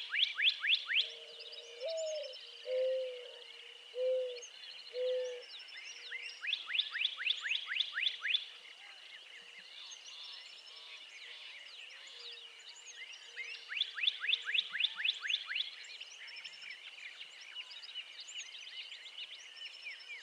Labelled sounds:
Pyrrhuloxia (Cardinalis sinuatus)
- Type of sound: song